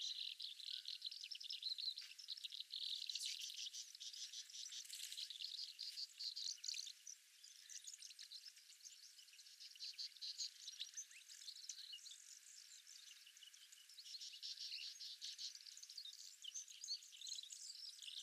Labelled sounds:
Brewer's Sparrow (Spizella breweri)
- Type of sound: song